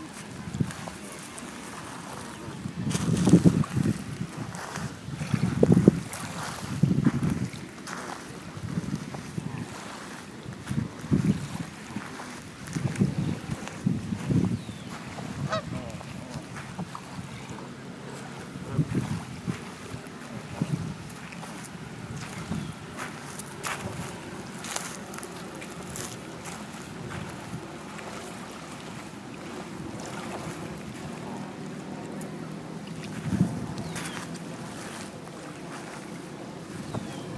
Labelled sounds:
Canada Goose (Branta canadensis)